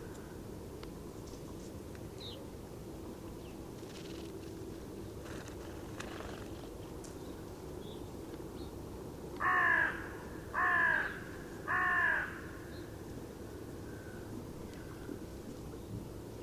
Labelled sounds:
Carrion Crow (Corvus corone)
- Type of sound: call